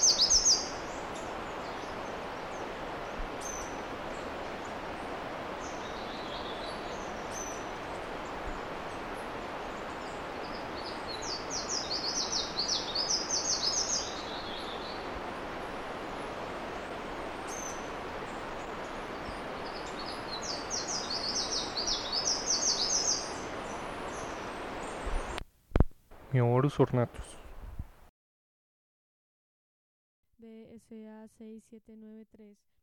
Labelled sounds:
Golden-fronted Whitestart (Myioborus ornatus)